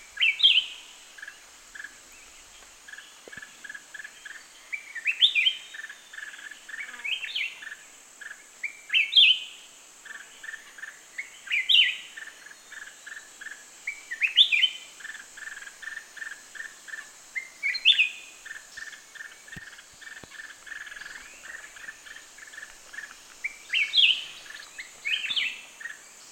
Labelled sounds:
Black-crested Bulbul (Rubigula flaviventris)